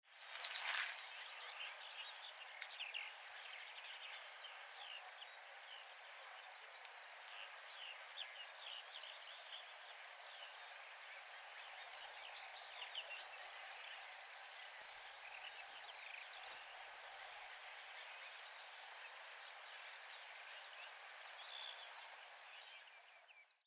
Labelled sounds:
Eurasian Penduline Tit (Remiz pendulinus)
- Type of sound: call
- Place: Gmina Wiśniewo (near Bogurzynek), Mława County, Masovian Voivodeship, Poland
- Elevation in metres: 110
- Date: 2014-05-02 10:30
- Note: Habitat: swamp overgrown with willows